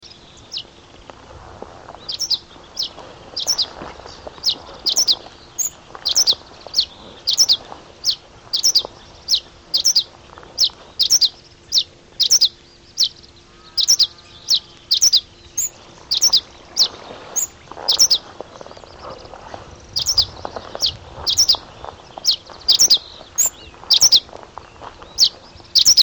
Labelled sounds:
Giant Conebill (Conirostrum binghami)
- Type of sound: dawn song
- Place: Yanacocha, Cusco, Peru
- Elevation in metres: 3900